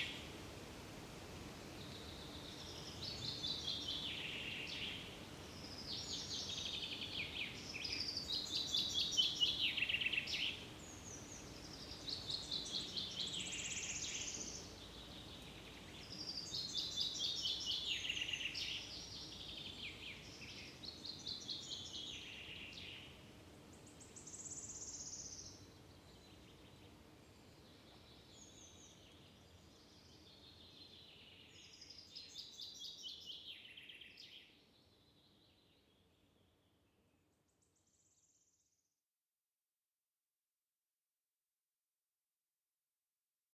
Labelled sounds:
Common Chaffinch (Fringilla coelebs)
- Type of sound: song